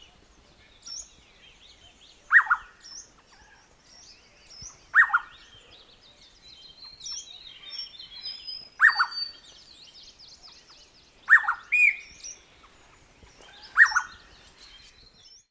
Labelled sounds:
Black-streaked Scimitar Babbler (Erythrogenys gravivox)
- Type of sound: song